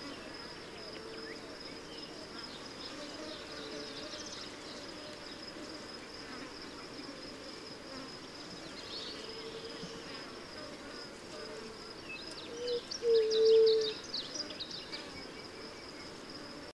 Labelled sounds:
White-tipped Dove (Leptotila verreauxi)
- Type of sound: song